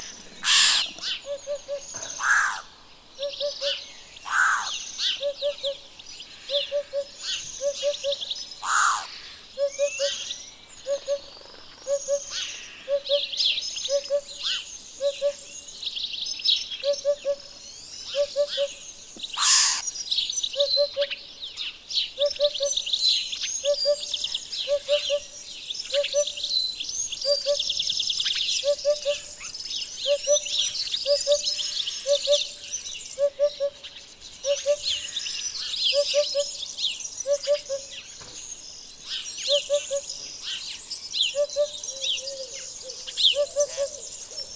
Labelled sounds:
Eurasian Hoopoe (Upupa epops)
- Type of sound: call, song
- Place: Arboussols, Pyrénées-Orientales, Occitanie, France
- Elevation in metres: 600
- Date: 2019-04-06 08:00
- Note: Tascam DR05 and wildtronics parabole